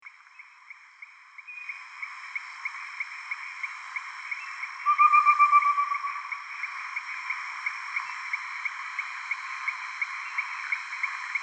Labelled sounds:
Amazonian Pygmy Owl (Glaucidium hardyi)
- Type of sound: song
- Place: Mozeskreek area, W Suriname, Suriname
- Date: 2014-03-09 19:00